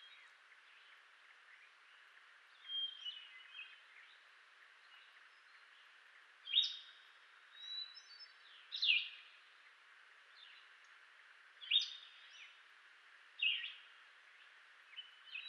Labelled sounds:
Plumbeous Vireo (Vireo plumbeus)
- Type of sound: song